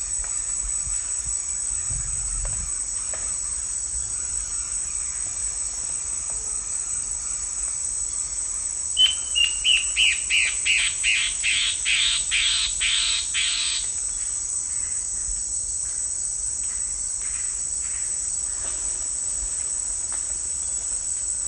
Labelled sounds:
Peruvian Warbling Antbird (Hypocnemis peruviana)
- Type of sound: song